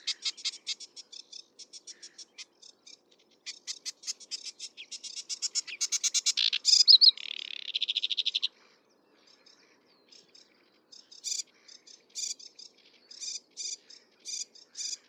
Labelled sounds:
Sedge Warbler (Acrocephalus schoenobaenus)
- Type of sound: song